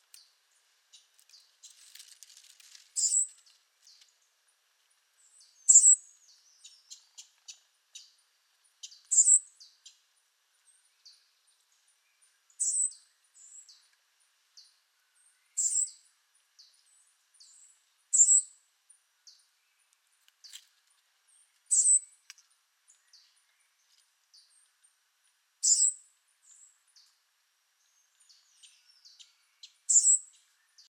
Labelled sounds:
Golden-browed Warbler (Basileuterus belli)
- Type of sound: call